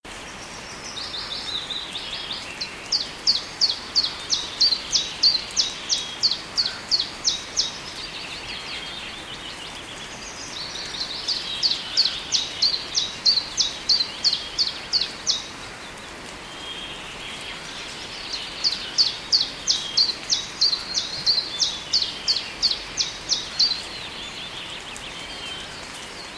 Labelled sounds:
Common Chiffchaff (Phylloscopus collybita)
- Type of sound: song
- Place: Ljungdalen, Jämtland, Sweden
- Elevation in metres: 600
- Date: 2018-06-18 06:00
- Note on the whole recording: Same individual as XC431629